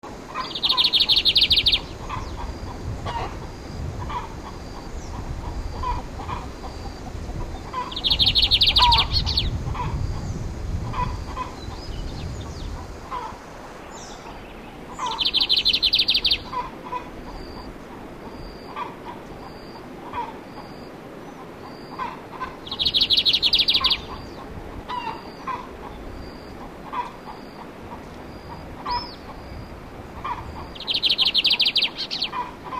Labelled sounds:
Lined Seedeater (Sporophila lineola)
- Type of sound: song
- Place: Serra da Canastra, Minas Gerais, Brazil
- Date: 1996-12-20